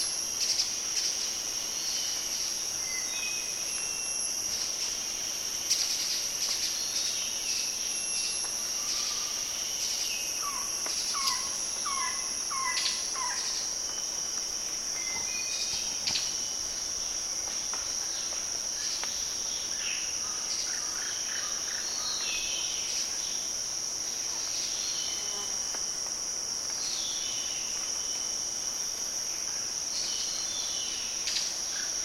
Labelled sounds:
Red-naped Trogon (Harpactes kasumba)
- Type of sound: song